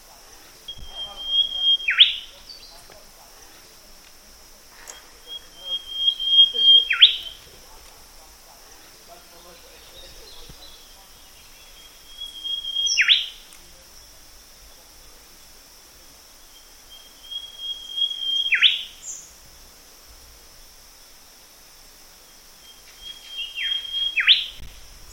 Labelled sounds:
Sulphur-vented Whistler (Pachycephala sulfuriventer)
- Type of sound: call, song
- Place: Lore Lindu National Park, Sulawesi, Indonesia
- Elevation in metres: 1900
- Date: 2015-10-15 08:30